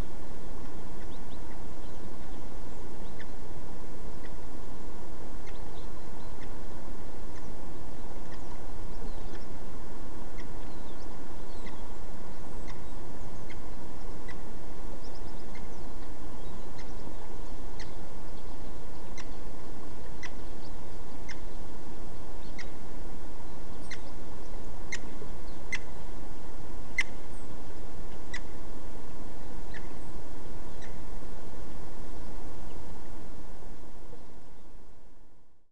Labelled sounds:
Grey-headed Woodpecker (Picus canus)
- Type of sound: flight call